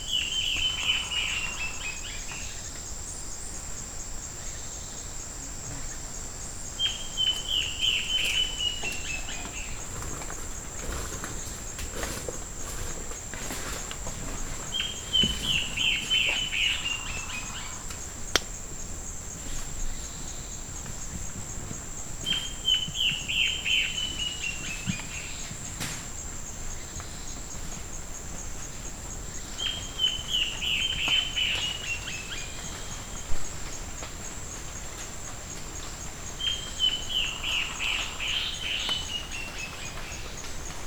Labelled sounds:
Peruvian Warbling Antbird (Hypocnemis peruviana)
- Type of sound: song